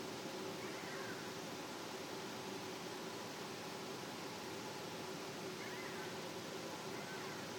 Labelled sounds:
Mediterranean Gull (Ichthyaetus melanocephalus)
- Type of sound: nocturnal flight call
- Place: Droué, Loir-et-Cher, Centre-Val de Loire, France
- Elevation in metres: 160
- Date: 2021-03-03 01:30